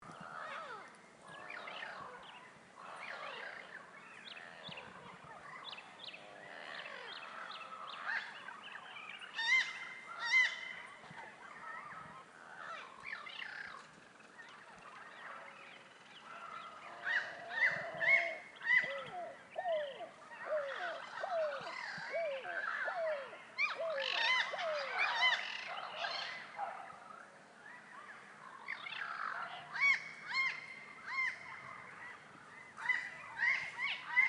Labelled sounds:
Cuban Crow (Corvus nasicus)
- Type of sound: call
- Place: Near Hotel Finca/La Hacienda La Belén, Najasa, Camagüey, Cuba
- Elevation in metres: 90
- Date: 2014-12-25 15:40
- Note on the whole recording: Location on map approximate, but flock of about 40 birds seen in group of palms near a cemetery near Hotel Finca/La Hacienda La Belen. Birds garrulous and social, calling for much of the time they were in view, which was 20+ minutes; same birds as in XC318134 and XC318294 . Plain Pigeon (Recording XC318135) can be heard in background. Some filtering done to remove high/low frequency wind and road noise